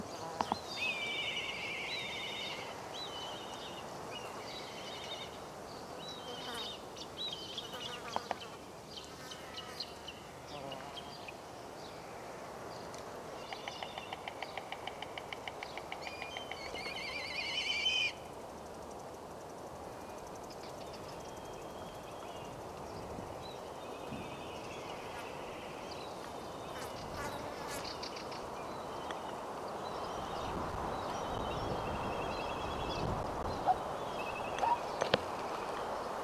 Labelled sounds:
Black Kite (Milvus migrans)
- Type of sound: flight call
- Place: Doñana National Park (near Sanlúcar de Barrameda), Cádiz, Andalucía, Spain
- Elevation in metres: 0
- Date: 2022-07-17 12:00